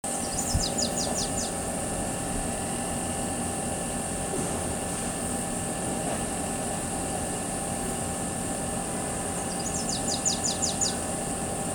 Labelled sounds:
Olive-bellied Sunbird (Cinnyris chloropygius)
- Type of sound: call
- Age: adult
- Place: Cotonou, Cotonou, Littoral Department, Benin
- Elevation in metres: 10
- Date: 2024-01-08 12:17
- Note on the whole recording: Sound recording was normalised and a High pass filter (250Hz) was applied. Identification was based on similarly sounding and looking (spectrogram) recordings. Not 100% sure